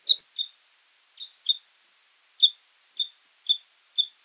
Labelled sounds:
Red Crossbill (Loxia curvirostra)
- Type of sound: flight call
- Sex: male
- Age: adult
- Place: Gmina Krynica-Zdrój (near Krynica-Zdrój), nowosądecki, Małopolskie, Poland
- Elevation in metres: 700
- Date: 2021-04-02 07:00